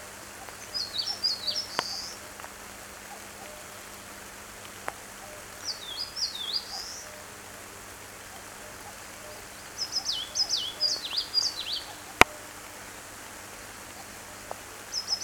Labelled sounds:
Eastern Crowned Warbler (Phylloscopus coronatus)
- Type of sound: song